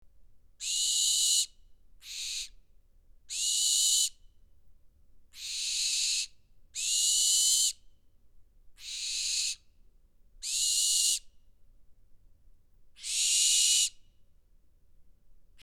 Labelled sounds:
Western Barn Owl (Tyto alba)
- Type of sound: call
- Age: juvenile
- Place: Novillard, Territoire de Belfort, Bourgogne Franche-Comté, France
- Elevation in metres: 340
- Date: 2012-09-24 23:00
- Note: Youngs calling on the roof